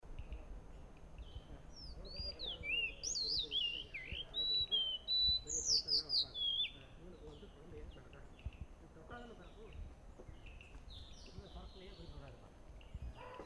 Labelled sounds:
White-bellied Blue Robin (Sholicola albiventris)
- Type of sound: song
- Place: Kodaikanal, Dindigul, Tamil Nadu, India
- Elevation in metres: 2100
- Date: 2017-07-28 07:00